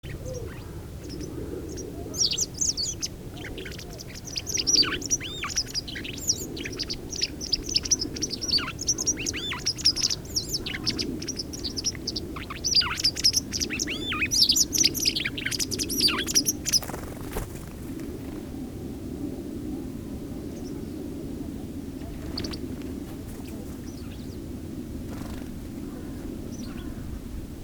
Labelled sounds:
White Wagtail (Motacilla alba)
- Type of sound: song
- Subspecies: alba
- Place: Mariinsko-Posadskiy rayon, Chuvashia, Russian Federation
- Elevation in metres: 50
- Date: 2017-05-23 19:00